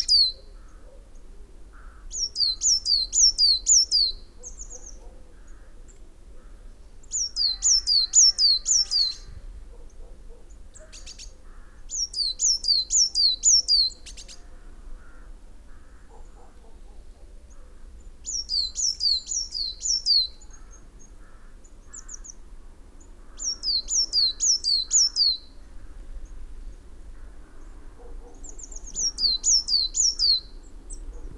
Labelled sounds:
Coal Tit (Periparus ater)
- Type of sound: song